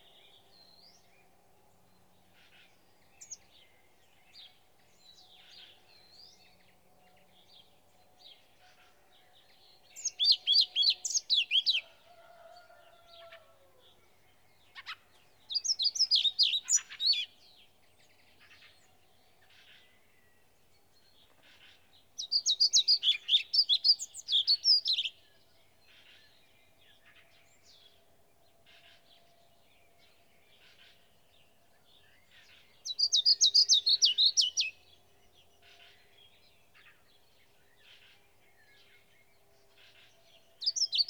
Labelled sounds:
European Pied Flycatcher (Ficedula hypoleuca)
- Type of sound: song